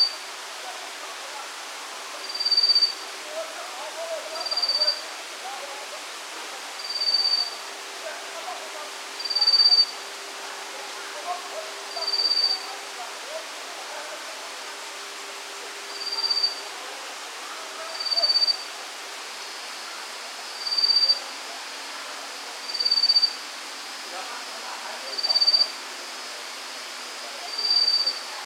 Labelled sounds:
Rufous-faced Warbler (Abroscopus albogularis)
- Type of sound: song